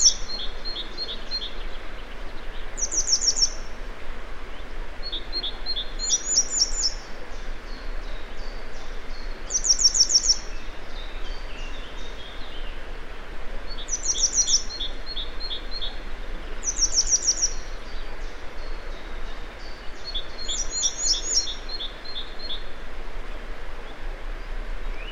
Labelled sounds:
Grey Wagtail (Motacilla cinerea)
- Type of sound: song